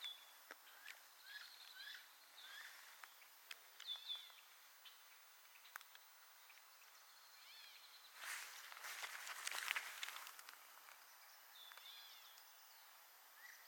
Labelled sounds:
Wood Duck (Aix sponsa)
- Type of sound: call
- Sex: female
- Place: Morey Wildlife Reserve, Loveland, Larimer County, Colorado, United States
- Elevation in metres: 1500
- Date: 2017-05-27 18:45